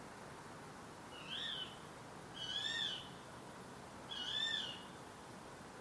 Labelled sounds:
Tawny Owl (Strix aluco)
- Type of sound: call
- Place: Minde, Bergen, Vestland, Norway
- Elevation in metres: 90
- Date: 2020-08-29 01:27